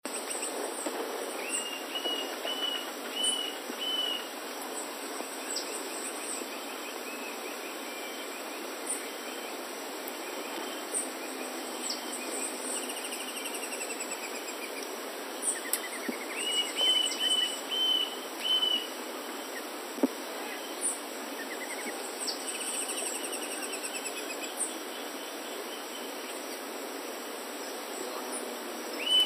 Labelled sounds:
Rufous-tailed Jacamar (Galbula ruficauda)
- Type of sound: song
- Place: Pousada Rio Azul, PA, Brazil
- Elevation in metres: 240
- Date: 2007-10-03 08:50